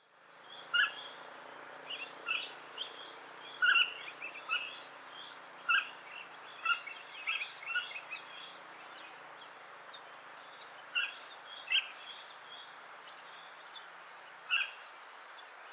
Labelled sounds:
Greater Yellownape (Chrysophlegma flavinucha)
- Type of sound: call
- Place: Nakai Neua, Khammouane, Laos
- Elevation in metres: 650
- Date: 2021-07-12 06:45
- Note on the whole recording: At least two birds incl. min. 1 juv., not sure whether this is the one calling on this cut. Same as XC663827 and XC663828